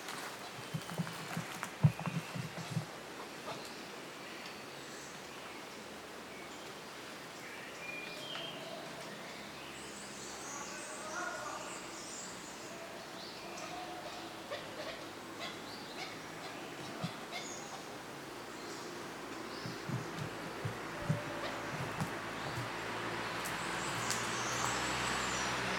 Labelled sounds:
Island Bronze-naped Pigeon (Columba malherbii)
- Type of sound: call